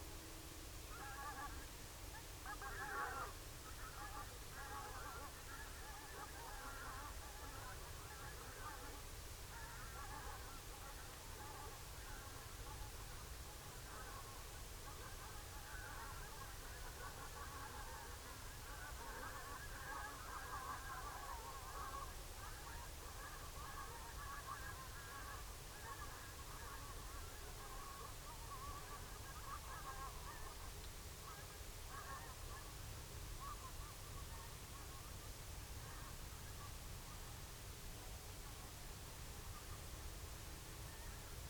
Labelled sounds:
Pink-footed Goose (Anser brachyrhynchus)
- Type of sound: nocturnal flight call